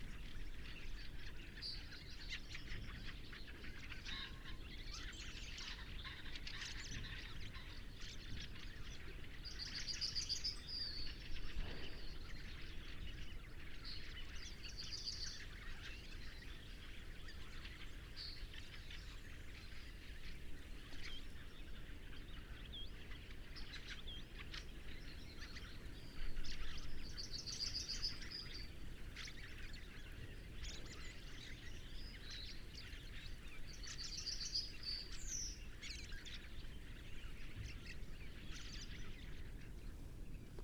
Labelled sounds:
Fieldfare (Turdus pilaris)
- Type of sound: call, flight call
- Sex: female, male
- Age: adult
- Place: Ryedale District (near West Lutton), North Yorkshire, England, United Kingdom
- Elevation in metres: 130
- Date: 2023-02-26 07:05